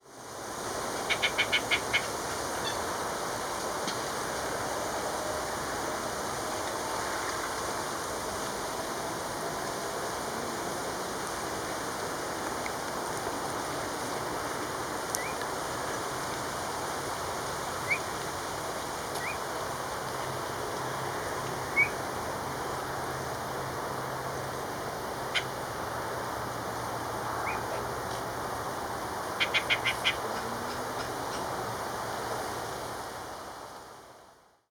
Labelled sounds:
Spot-breasted Oriole (Icterus pectoralis)
- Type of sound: call
- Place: Plantation Preseve, Linear Path, Broward, Florida, United States
- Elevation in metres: 0
- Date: 2018-10-27 16:19
- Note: Chattering and whistle calls. This recording may be of two individuals